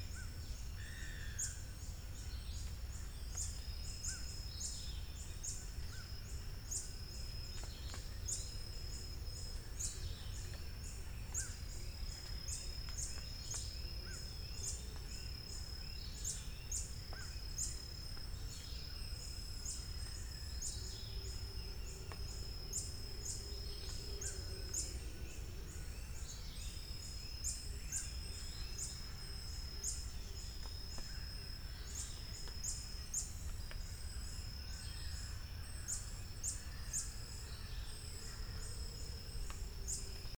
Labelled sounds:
Blue-chested Hummingbird (Polyerata amabilis)
- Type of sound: song